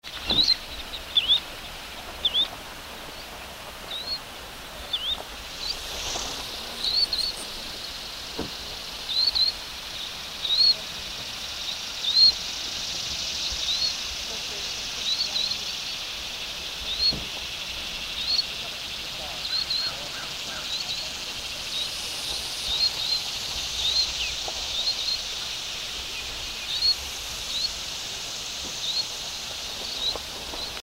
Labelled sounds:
Least Sandpiper (Calidris minutilla)
- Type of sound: call
- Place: Rankin Bottoms, White Pine, Tennessee, United States
- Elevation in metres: 300
- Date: 2011-08-31
- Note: several shorebirds here but most were Least Sandpiper